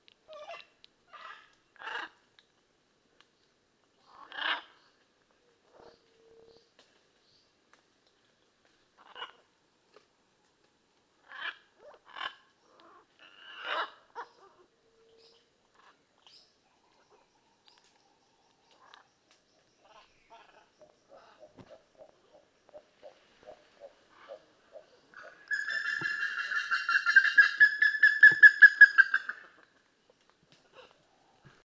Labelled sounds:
Plumbeous Ibis (Theristicus caerulescens)
- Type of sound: call